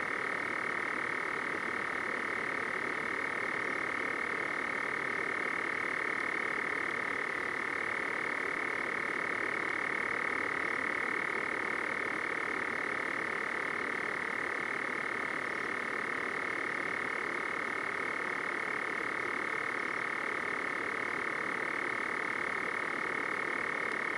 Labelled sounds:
Long-tailed Nightjar (Caprimulgus climacurus)
- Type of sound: song